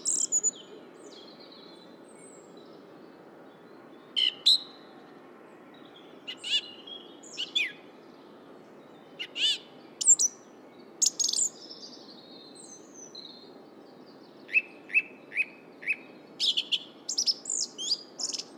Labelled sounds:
Song Thrush (Turdus philomelos)
- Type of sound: song